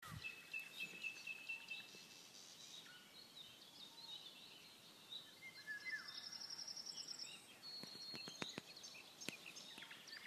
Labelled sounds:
Eurasian Golden Oriole (Oriolus oriolus)
- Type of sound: song
- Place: Sköllersta skola, Hallsberg, Örebro County, Sweden
- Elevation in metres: 50
- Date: 2013-05-26 05:00